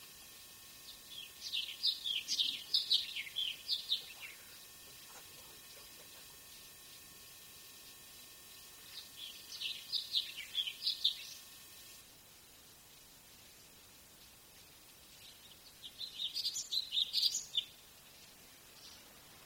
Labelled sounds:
Orange-bellied Leafbird (Chloropsis hardwickii)
- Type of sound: song
- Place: Fraser's Hill, Pahang, Malaysia
- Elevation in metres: 1200
- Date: 2015-03-16 16:30